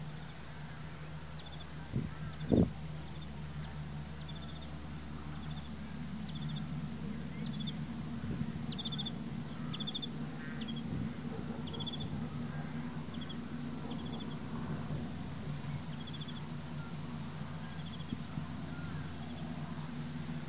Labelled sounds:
European Greenfinch (Chloris chloris)
- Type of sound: flight call
- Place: Tacumshin Lake (East End), County Wexford, Ireland
- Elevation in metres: 0
- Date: 2022-03-27 07:00